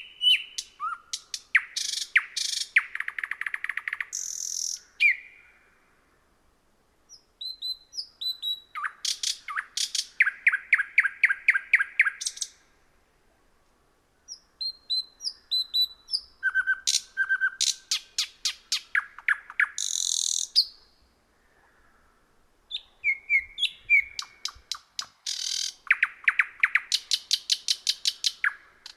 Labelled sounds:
Thrush Nightingale (Luscinia luscinia)
- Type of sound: song